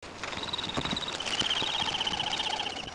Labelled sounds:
Bare-faced Ground Dove (Metriopelia ceciliae)
- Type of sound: flight call
- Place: Willcarpay - near Cusco City, Peru
- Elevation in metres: 3380
- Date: 2008-03-07 08:30
- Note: Sounds made when fleeing